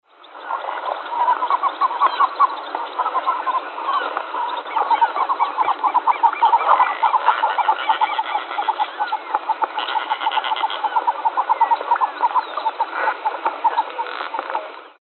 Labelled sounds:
Bare-faced Ibis (Phimosus infuscatus)
- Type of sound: call
- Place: Saladillo, Buenos Aires, Argentina